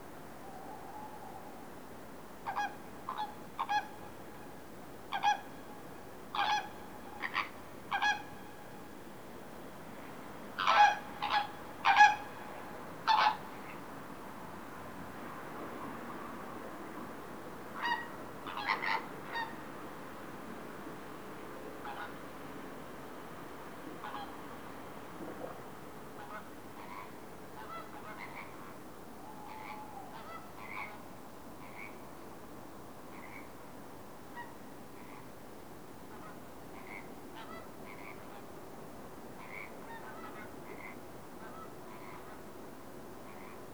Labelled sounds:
Greater Flamingo (Phoenicopterus roseus)
- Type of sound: nocturnal flight call
- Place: Arles centre - Elie Giraud, France
- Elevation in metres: 10
- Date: 2022-04-12 22:30